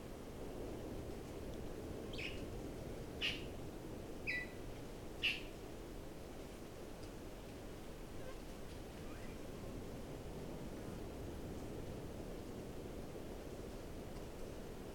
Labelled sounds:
Cook Reed Warbler (Acrocephalus kerearako)